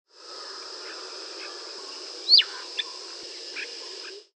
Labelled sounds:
White-headed Starling (Sturnia erythropygia)
- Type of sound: call
- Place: Kalatang, South Andaman County, Andaman and Nicobar Islands, India
- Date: 2017-04-24 6:45